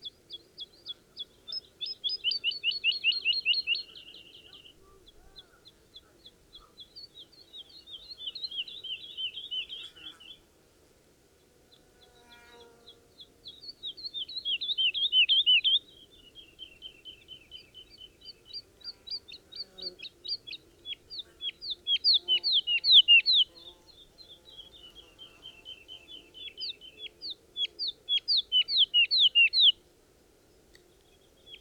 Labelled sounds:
Woodlark (Lullula arborea)
- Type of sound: song